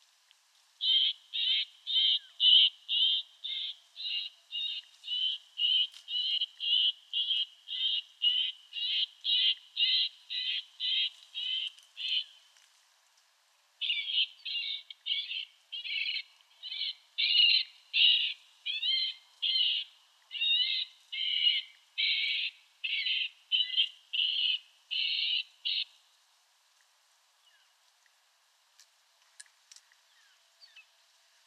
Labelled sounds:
Loggerhead Shrike (Lanius ludovicianus)